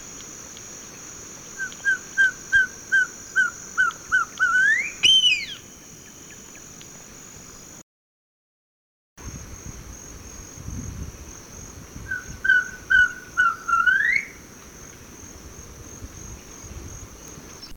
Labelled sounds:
Watkins's Antpitta (Grallaria watkinsi)
- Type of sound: song